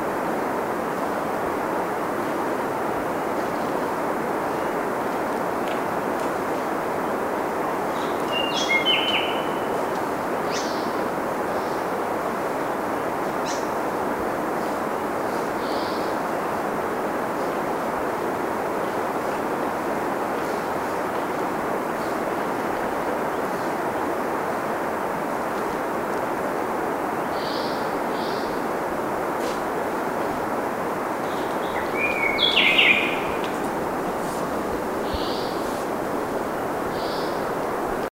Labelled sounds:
Lesser Racket-tailed Drongo (Dicrurus remifer)
- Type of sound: song